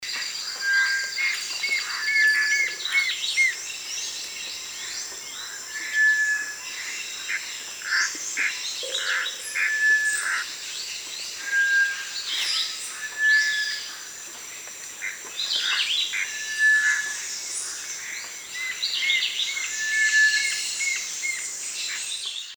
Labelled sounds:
Sclater's Antwren (Myrmotherula sclateri)
- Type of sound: song
- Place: Guajará-Mirim, RO. c.20 km SE of Pakaas Palafitas Lodge, Brazil
- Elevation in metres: 130
- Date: 2003-03-28 08:02